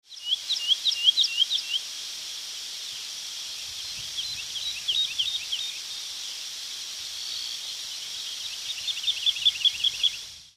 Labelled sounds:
Woodlark (Lullula arborea)
- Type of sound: song
- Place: Caussols, Alpes-Maritimes, Provence-Alpes-Côte d'Azur, France
- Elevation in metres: 1200
- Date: 2012-04-26 18:00